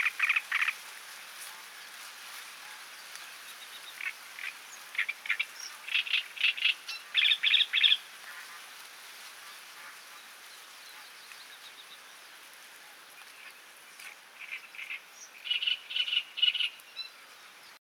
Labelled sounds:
Great Reed Warbler (Acrocephalus arundinaceus)
- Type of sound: song